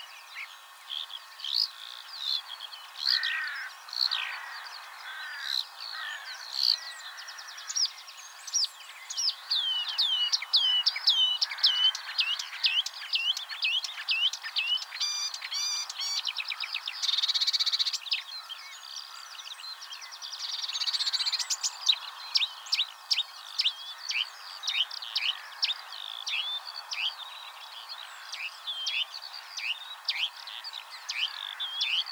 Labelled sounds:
Marsh Warbler (Acrocephalus palustris)
- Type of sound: song